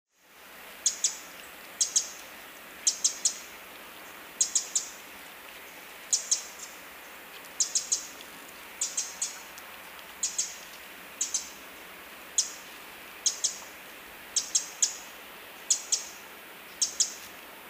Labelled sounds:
Pacific Wren (Troglodytes pacificus)
- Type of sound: call
- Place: Patrick Point State Park, Humboldt County, California, United States
- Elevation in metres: 100
- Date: 2017-01-26 10:28